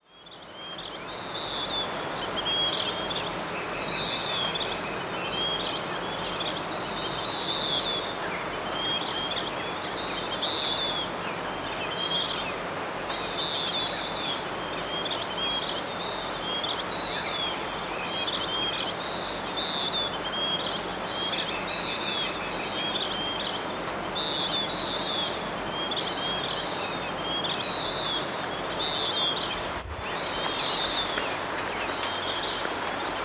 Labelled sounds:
Western Wood Pewee (Contopus sordidulus)
- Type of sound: song
- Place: Apple Valley Rd - west side, Boulder County, Colorado, United States
- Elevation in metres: 1700
- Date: 2021-07-13 4:59
- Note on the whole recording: natural vocalizations from a group of at least 5 individuals from a Ponderosa Pine stand